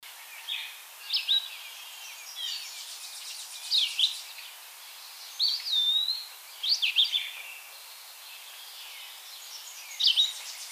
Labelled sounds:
Philadelphia Vireo (Vireo philadelphicus)
- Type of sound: song
- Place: Elsen's Hill, DuPage County, Illinois, United States
- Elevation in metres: 240
- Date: 2016-05-19 07:43
- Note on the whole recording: Some hammering is audible in the background